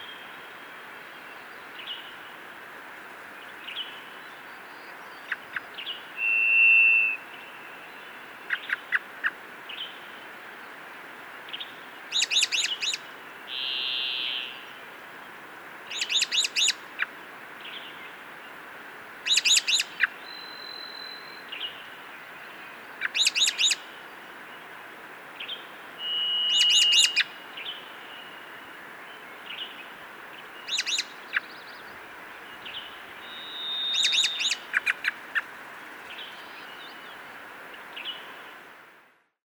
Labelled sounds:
American Robin (Turdus migratorius)
- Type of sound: call